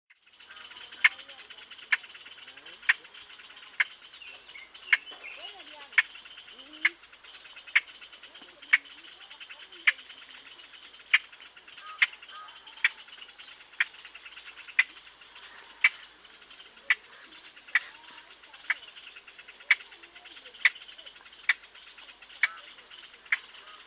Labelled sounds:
Brown-crowned Tchagra (Tchagra australis)